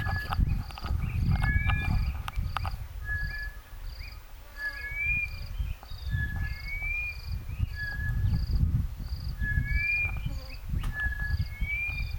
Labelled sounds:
Southern Boubou (Laniarius ferrugineus)
- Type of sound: call